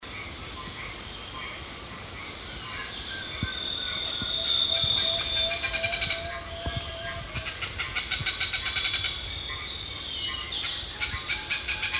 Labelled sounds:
Lineated Foliage-gleaner (Syndactyla subalaris)
- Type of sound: song
- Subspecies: mentalis
- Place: Morona-Santiago: w-slope Cord. de Cutucú, Ecuador
- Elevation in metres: 1650
- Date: 2002-08-19 06:03